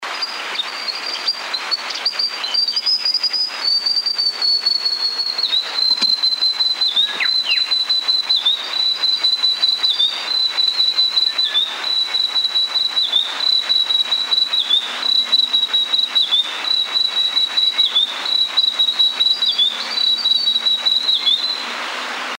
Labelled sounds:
Brown-breasted Gerygone (Gerygone ruficollis)
- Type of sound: song
- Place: Tari Gap, above 'Ambua Lodge', Southern Highlands, Papua New Guinea
- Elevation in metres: 2700
- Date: 1990-07-21 07:00